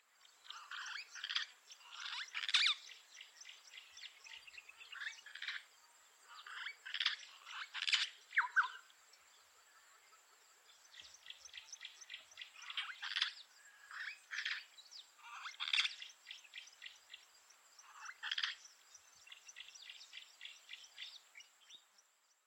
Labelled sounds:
Long-tailed Glossy Starling (Lamprotornis caudatus)
- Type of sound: song
- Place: Ngalou, Palmarin, Fatick, Senegal
- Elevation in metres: 10
- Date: 2016-08-20 08:00